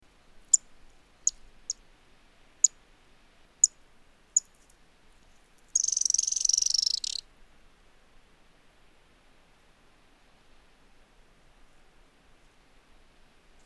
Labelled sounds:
White-browed Tit-Spinetail (Leptasthenura xenothorax)
- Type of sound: call, song
- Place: Abra Malaga, Cusco, Peru
- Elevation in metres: 4100
- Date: 2011-03-23 12:00
- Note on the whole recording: natural vocalization from one of a pair of birds